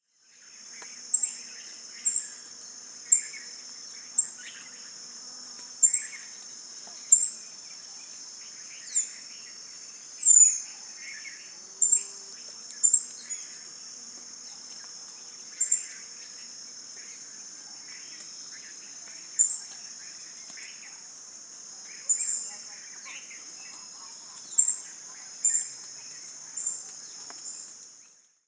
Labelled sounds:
Fiji Parrotfinch (Erythrura pealii)
- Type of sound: call
- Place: Navosa, Nadroga-Navosa, Western Division, Fiji
- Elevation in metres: 120
- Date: 2017-04-28 07:00